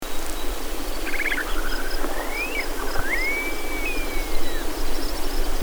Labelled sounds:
Upland Sandpiper (Bartramia longicauda)
- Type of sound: Recorded on a Marantz PMD661 recorder using a Sennheiser ME66 microphone. playback-used:no